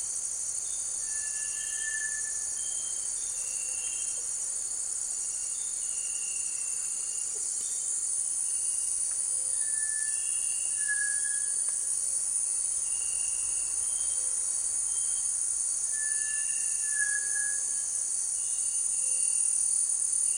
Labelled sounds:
Cinereous Tinamou (Crypturellus cinereus)
- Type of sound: song